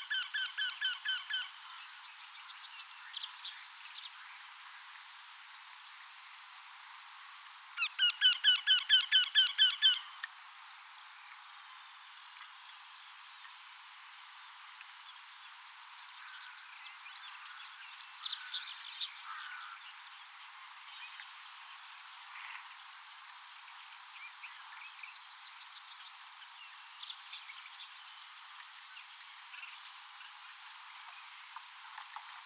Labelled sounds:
Pine Bunting (Emberiza leucocephalos)
- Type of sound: song